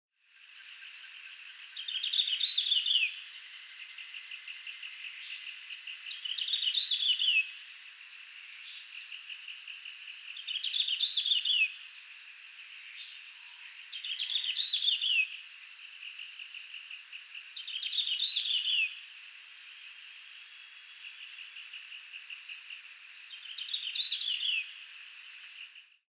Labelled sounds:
Red-capped Crombec (Sylvietta ruficapilla)